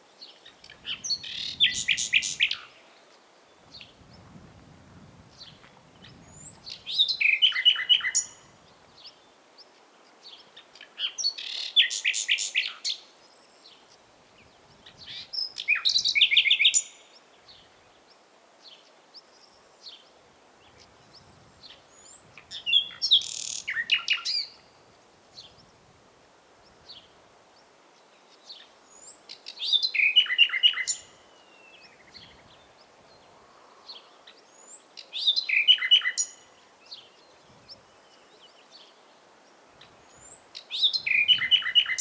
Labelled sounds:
Common Nightingale (Luscinia megarhynchos)
- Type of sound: song
- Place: Campiña Sur (near Llera), Badajoz, Extremadura, Spain
- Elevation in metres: 380
- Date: 2020-05-13 18:30